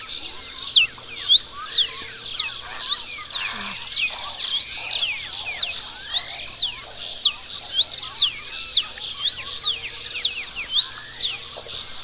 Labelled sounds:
Yellow-billed Cardinal (Paroaria capitata)
- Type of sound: song
- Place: South of Pixaim, Mato Grosso, Brazil
- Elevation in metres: 115
- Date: 1993-11-19